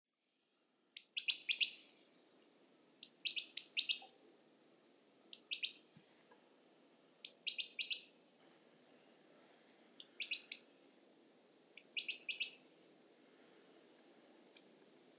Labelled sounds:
Great Tit (Parus major)
- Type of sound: call
- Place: Furnes, Hosbjor, county of Hedmark, Norway
- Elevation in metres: 420
- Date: 2013-03-29 13:00